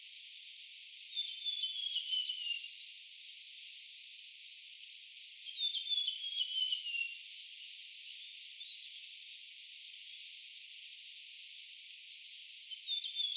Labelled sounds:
Redwing (Turdus iliacus)
- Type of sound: song
- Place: Anjavasshytta, Målselv, Troms, Norway
- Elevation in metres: 320
- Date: 2016-06-18 23:00